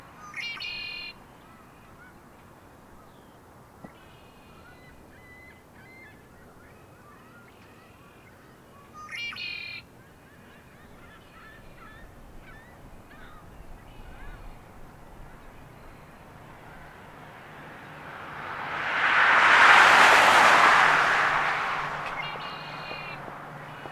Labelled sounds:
Red-winged Blackbird (Agelaius phoeniceus)
- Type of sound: call, flight call
- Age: adult
- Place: eBird hotspot: Windsor Lake, Colorado, United States
- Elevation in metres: 1500
- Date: 2023-04-06 09:30
- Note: Recorded with my ZOOM H5 Handy Recorder and High Pass Filter applied with Audacity Sitting in a bush across the road. The third call is a flight call, just after the car have passed